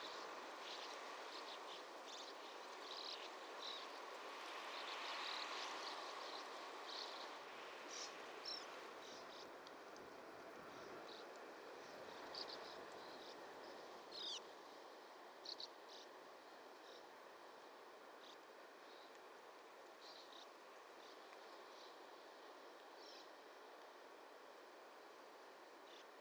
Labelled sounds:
Sand Martin (Riparia riparia)